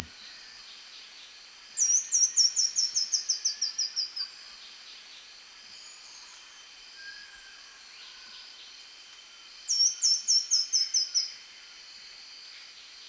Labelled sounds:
White-eyed Stipplethroat (Epinecrophylla leucophthalma)
- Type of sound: song
- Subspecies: leucophthalma
- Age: adult
- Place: Concessie Maderera, Nicolas Suarez, Departamento de Pando, Bolivia
- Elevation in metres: 320
- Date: 2022-09-28 08:45
- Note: infeeding group male and female seen and photographed